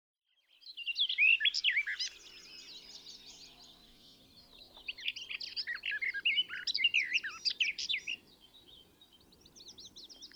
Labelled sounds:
Garden Warbler (Sylvia borin)
- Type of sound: song
- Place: Nes, Ringsaker, County of Hedmark, Norway
- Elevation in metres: 260
- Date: 2018-05-15 08:45